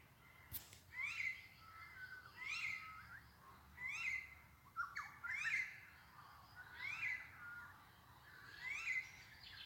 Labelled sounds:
Blue-faced Honeyeater (Entomyzon cyanotis)
- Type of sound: call
- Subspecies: cyanotis
- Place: Aspley, Brisbane City, Queensland, Australia
- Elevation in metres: 30
- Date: 2019-09-15 05:27
- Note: pre-dawn call; two note call differing from usual single upslurred note